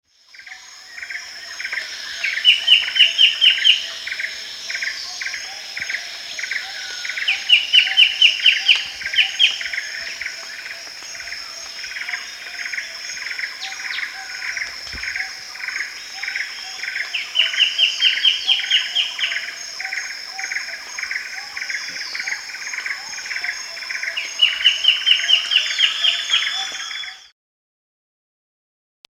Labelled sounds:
Rufous-crowned Babbler (Malacopteron magnum)
- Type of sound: call
- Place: Danum Valley, Sabah, Borneo, Malaysia
- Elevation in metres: 280